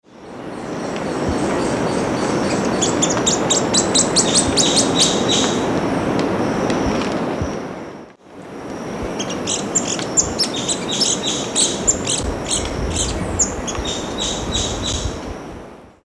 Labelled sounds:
Flavescent Flycatcher (Myiophobus flavicans)
- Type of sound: call
- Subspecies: flavicans
- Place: Carchi: Chilma, Ecuador
- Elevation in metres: 1820
- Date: 2002-02-06 07:50